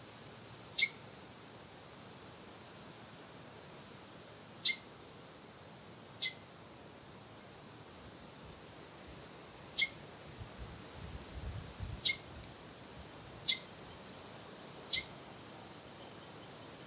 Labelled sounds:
Northern Fantail (Rhipidura rufiventris)
- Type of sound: call
- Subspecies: isura
- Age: adult
- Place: Lee Point, Darwin Municipality, Northern Territory, Australia
- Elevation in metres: 10
- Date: 2022-02-24 17:36
- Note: call made while foraging